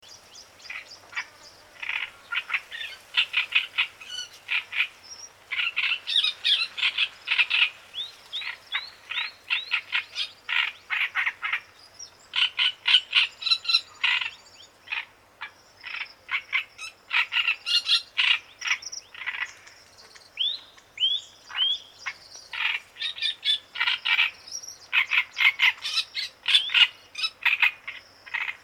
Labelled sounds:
Great Reed Warbler (Acrocephalus arundinaceus)
- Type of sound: song
- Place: Loza Guesthouse, Mkushi, Central Province, Zambia
- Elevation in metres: 1300
- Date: 2024-02-03